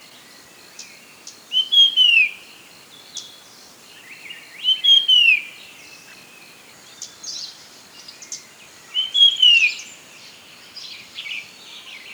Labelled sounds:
Puff-throated Babbler (Pellorneum ruficeps)
- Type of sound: song